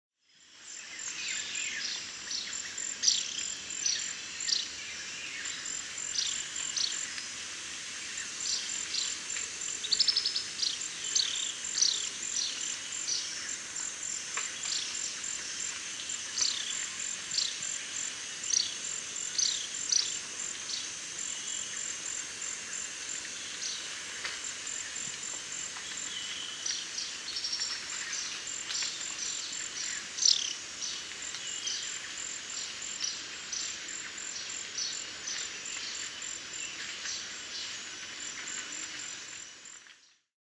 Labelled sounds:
Blue-crowned Manakin (Lepidothrix coronata)
- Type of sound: call
- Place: Plantation trail, Panama
- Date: 2015-02-21 6:30